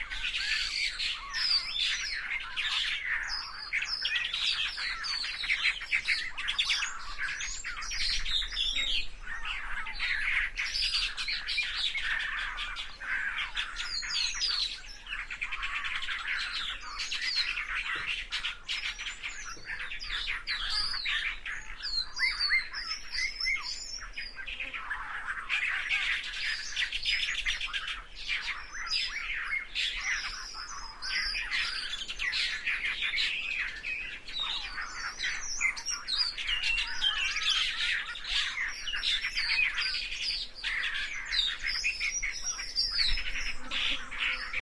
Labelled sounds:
Long-tailed Mockingbird (Mimus longicaudatus)
- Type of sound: call